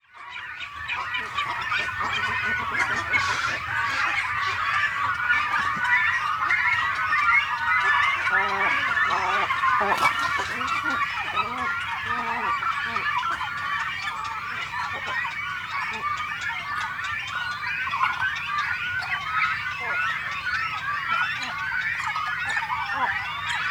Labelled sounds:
Great Cormorant (Phalacrocorax carbo)
- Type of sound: begging call, call, flight call
- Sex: female, male
- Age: adult, juvenile, nestling
- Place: Capodimonte, Province of Viterbo, Lazio, Italy
- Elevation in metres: 320
- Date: 2023-06-29 10:30
- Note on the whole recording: Big colony of egrets and cormorants